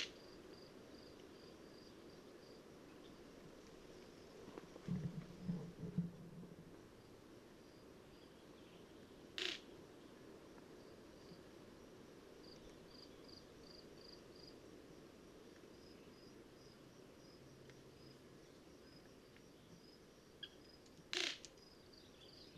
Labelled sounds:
Greater Roadrunner (Geococcyx californianus)